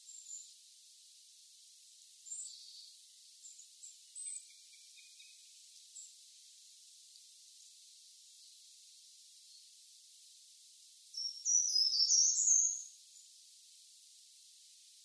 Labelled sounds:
Short-toed Treecreeper (Certhia brachydactyla)
- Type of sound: song